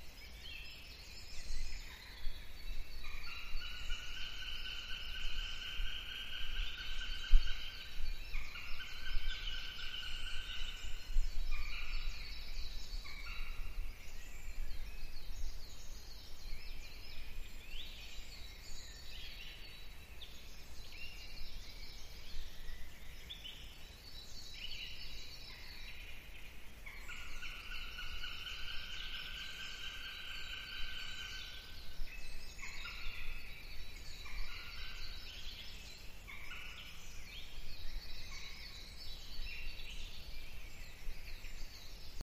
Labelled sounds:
Northern Goshawk (Accipiter gentilis)